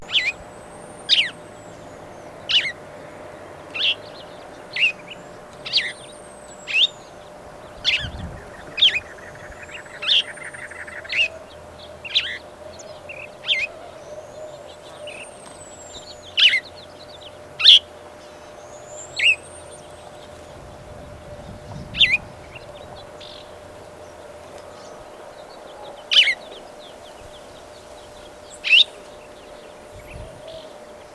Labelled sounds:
Grey Vireo (Vireo vicinior)
- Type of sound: song
- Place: Bahía de Kino, Sonora, Mexico
- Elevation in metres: 0
- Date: 2015-01-08 07:30
- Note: Calling from stand of Bursera microphylla